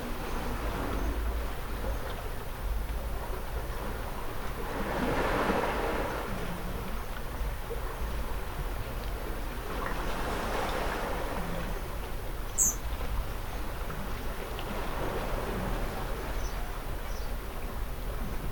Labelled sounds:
Mediterranean Flycatcher (Muscicapa tyrrhenica)
- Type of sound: call